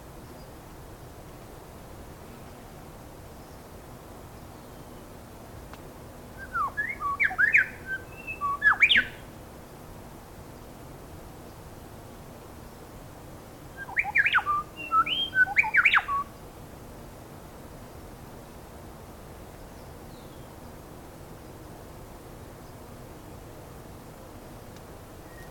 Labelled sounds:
Whiskered Wren (Pheugopedius mystacalis)